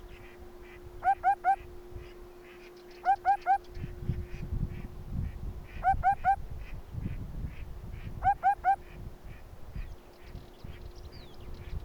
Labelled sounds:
Eurasian Hoopoe (Upupa epops)